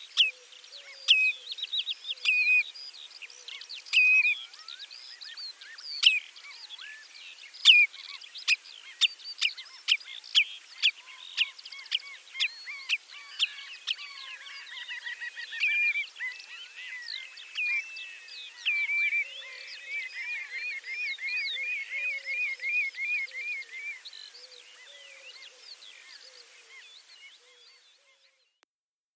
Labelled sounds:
Common Redshank (Tringa totanus)